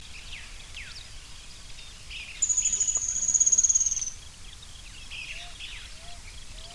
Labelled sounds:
Spotted Piculet (Picumnus pygmaeus)
- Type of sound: song
- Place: Canudos, Bahia, Brazil
- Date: 2004-01-26 06:15
- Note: ID certainty 100%. (Archiv. tape 301 side B track 40 seq. A)